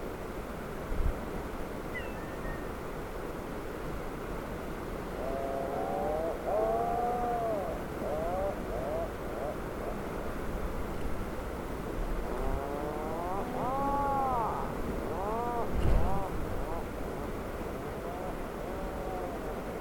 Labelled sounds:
Atlantic Puffin (Fratercula arctica)
- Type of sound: call